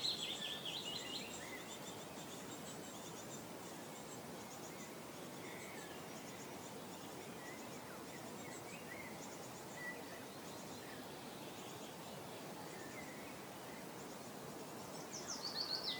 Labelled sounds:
Willow Warbler (Phylloscopus trochilus)
- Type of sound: song